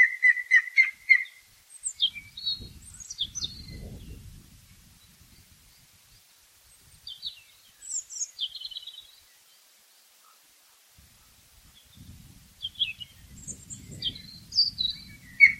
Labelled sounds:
Grey-headed Woodpecker (Picus canus)
- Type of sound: call